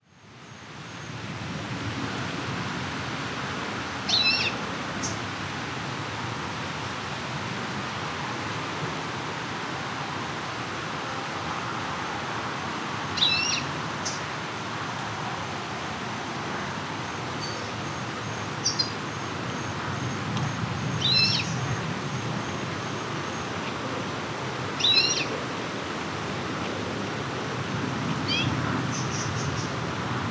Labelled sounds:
European Goldfinch (Carduelis carduelis)
- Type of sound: call
- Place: Ribeira da Assêca - Ponte São Domingos, Tavira, Faro, Portugal
- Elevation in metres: 10
- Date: 2021-09-12 10:25